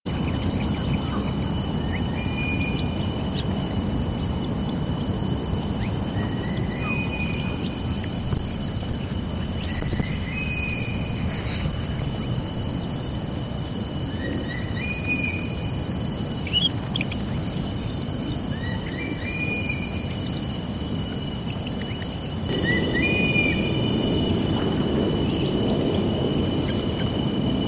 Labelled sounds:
Changeable Hawk-Eagle (Nisaetus cirrhatus)
- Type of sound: call, flight call
- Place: Central Catchment Nature Reserve, Singapore
- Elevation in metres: 60
- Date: 2013-08-12 09:00
- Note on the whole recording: Distant recording from across the lake